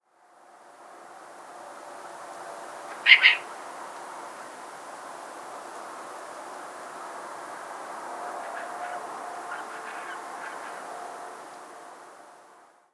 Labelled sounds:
Eurasian Curlew (Numenius arquata)
- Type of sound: aberrant, flight call, nocturnal flight call
- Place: Ida Gerhard, Netherlands
- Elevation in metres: 10
- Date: 2020-10-23 01:19
- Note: this is for certain a Eurasian Curlew, before and after this call are some regular calls. If you record a flock regurarly you will notice that this call is more used than possibly assumed